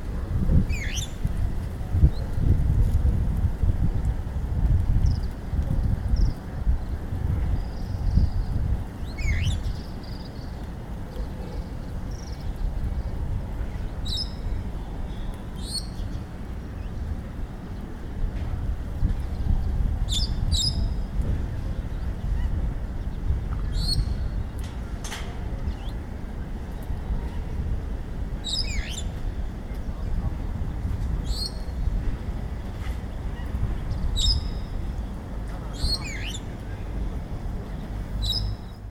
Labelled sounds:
Brown-headed Parrot (Poicephalus cryptoxanthus)
- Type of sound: Call